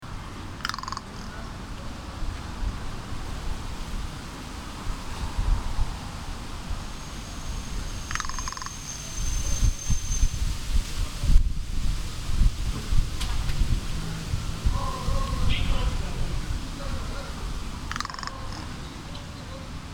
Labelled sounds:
American Crow (Corvus brachyrhynchos)
- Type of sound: whisper song?
- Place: Dalhousie University, Halifax, Nova Scotia, Canada
- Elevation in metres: 50
- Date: 2007-07-18 13:00